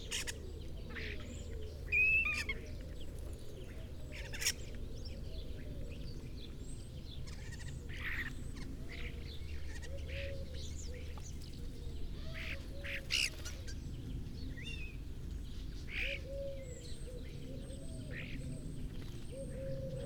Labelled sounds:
Common Starling (Sturnus vulgaris)
- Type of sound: call